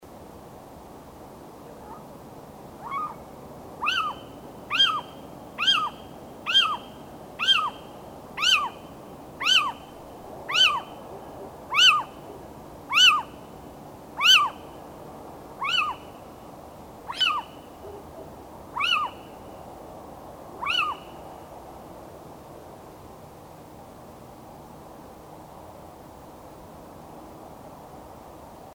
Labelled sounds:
Little Owl (Athene noctua)
- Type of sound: call
- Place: Collbató, Baix Llobregat, Catalunya, Spain
- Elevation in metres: 400
- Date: 2020-01-26 08:00